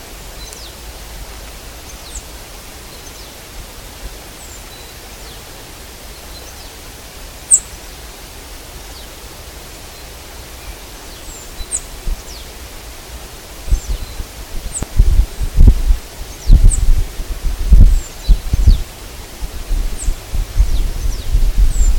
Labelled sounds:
Rock Bunting (Emberiza cia)
- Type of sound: call